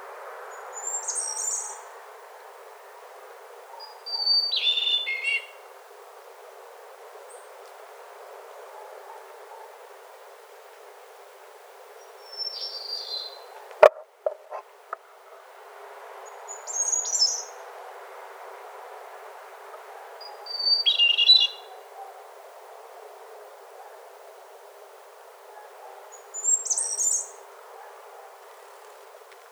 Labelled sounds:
Black-billed Nightingale-Thrush (Catharus gracilirostris)